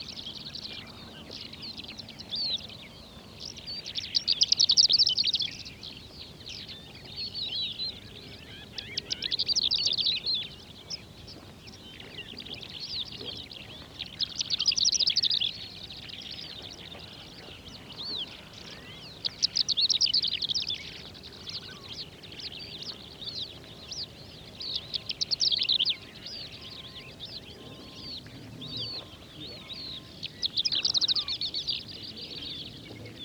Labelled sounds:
Black-bellied Sandgrouse (Pterocles orientalis)
- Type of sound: flight call
- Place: Campo de Belchite (near Codo), Zaragoza, Aragon, Spain
- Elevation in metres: 260
- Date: 2022-05-18 05:30